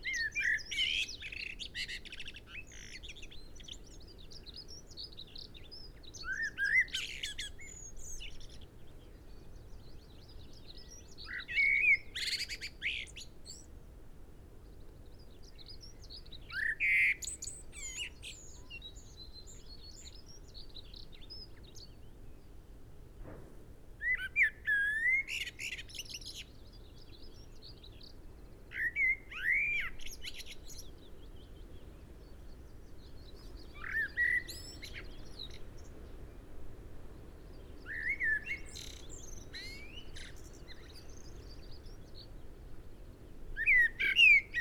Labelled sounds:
Common Blackbird (Turdus merula)
- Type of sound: song